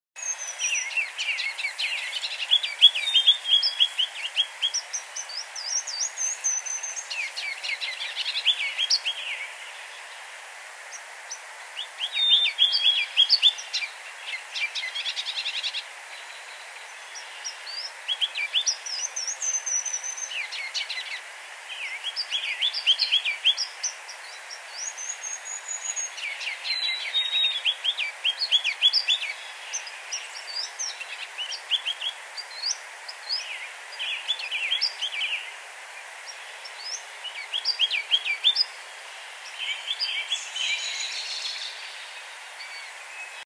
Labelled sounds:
Ruby-crowned Kinglet (Corthylio calendula)
- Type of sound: song
- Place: Morton Arboretum, DuPage County, Illinois, United States
- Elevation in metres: 220
- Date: 2016-04-23 08:21